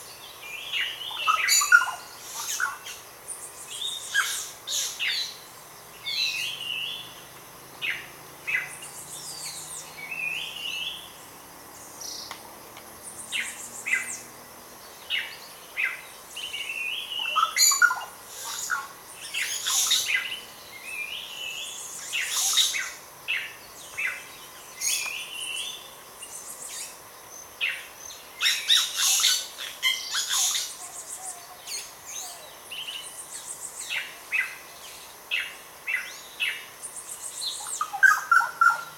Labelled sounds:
Yellow-rumped Cacique (Cacicus cela)
- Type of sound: call, song
- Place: Colibri Trail, Rio Ayampe Reserve, Manabí Province, Ecuador
- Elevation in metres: 30
- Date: 2022-01-02 10:00